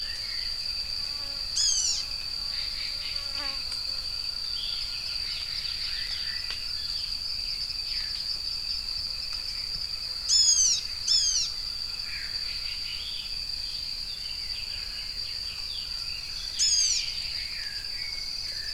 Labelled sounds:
Tropical Gnatcatcher (Polioptila plumbea)
- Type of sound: call
- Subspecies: atricapilla
- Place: Chapada de Araripe, Ceará, Brazil
- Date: 2004-01-30 07:00
- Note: ID certainty 100%. (Archiv. tape 305 side A track 10 seq. A)